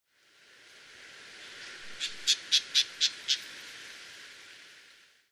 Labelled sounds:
Slaty Monarch (Mayrornis lessoni)
- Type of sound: call
- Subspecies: lessoni
- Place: Caqalai Island, Fiji
- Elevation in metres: 1
- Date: 2012-06-12 09:54